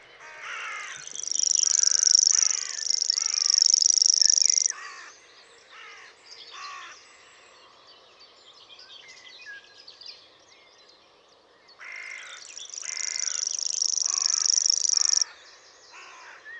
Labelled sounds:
Common Grasshopper Warbler (Locustella naevia)
- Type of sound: song
- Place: Saint-Nom-la-Bretèche, Yvelines, Île-de-France, France
- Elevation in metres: 120
- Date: 2020-05-10 06:30